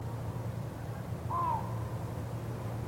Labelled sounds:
Eurasian Bittern (Botaurus stellaris)
- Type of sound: flight call
- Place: Brandenburger Osthavelniederung (near Groß Kreutz (Havel)), Brandenburg, Germany
- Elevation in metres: 30
- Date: 2015-02-25 20:00
- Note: migrating bird in a loose flock of at least 4 individuals